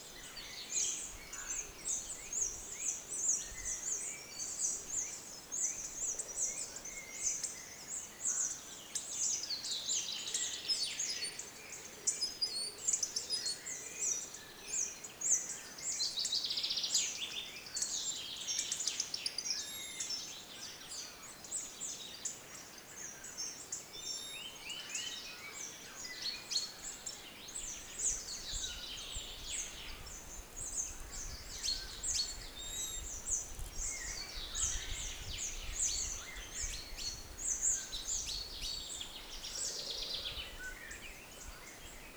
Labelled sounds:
Hawfinch (Coccothraustes coccothraustes)
- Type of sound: call
- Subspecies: coccothraustes
- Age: adult
- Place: Vác, Vác District, Pest County, Hungary
- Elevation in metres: 320
- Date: 2012-03-18 06:00
- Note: Not modified. Mature deciduous forest. The high-pitched, feeble "hee" calls may be a song type of the Hawfinch?